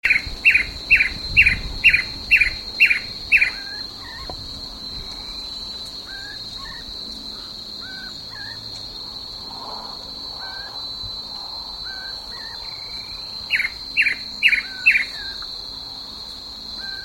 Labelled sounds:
Long-billed Wren (Cantorchilus longirostris)
- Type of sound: call
- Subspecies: bahiae
- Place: Araripe National Forest, Crato, Ceará State, Brazil
- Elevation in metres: 900
- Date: 2014-01-26 11:00